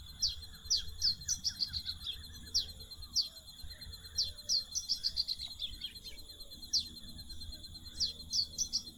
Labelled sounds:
Southern Yellowthroat (Geothlypis velata)
- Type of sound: song
- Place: Botucatu, São Paulo, Brazil
- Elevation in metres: 850
- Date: 2018-06-10 09:30